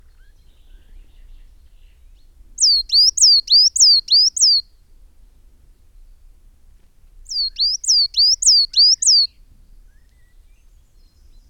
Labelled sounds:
Coal Tit (Periparus ater)
- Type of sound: song
- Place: Ryedale District (near West Lutton), North Yorkshire, England, United Kingdom
- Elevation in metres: 90
- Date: 2011-03-06 08:20